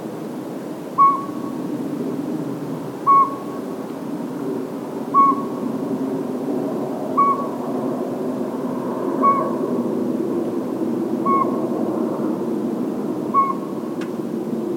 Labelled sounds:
Northern Pygmy Owl (Glaucidium californicum)
- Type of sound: song